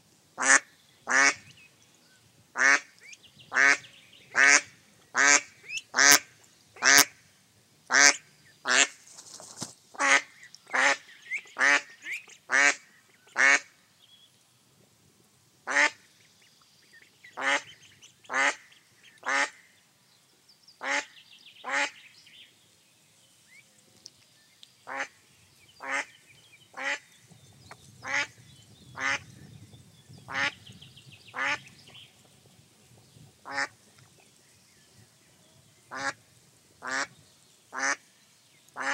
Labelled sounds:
Mallard (Anas platyrhynchos)